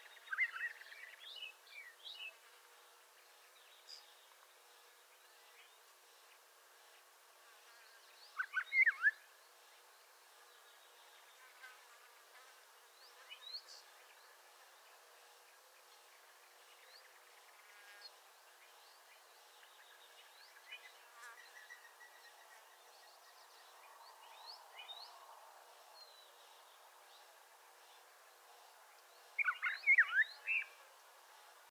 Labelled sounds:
Curve-billed Thrasher (Toxostoma curvirostre)
- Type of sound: song